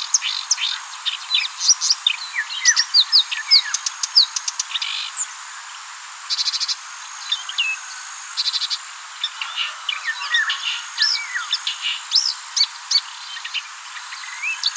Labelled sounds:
Marsh Warbler (Acrocephalus palustris)
- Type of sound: song